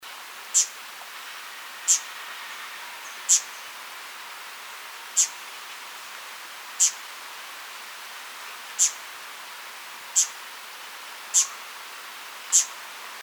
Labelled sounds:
Venezuelan Sylph (Aglaiocercus berlepschi)
- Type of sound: call
- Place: Cerro Negro, Caripe, Monagas, Venezuela
- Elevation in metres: 1450
- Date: 2008-03-02 11:43
- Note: A perched female. Check out the cool photo: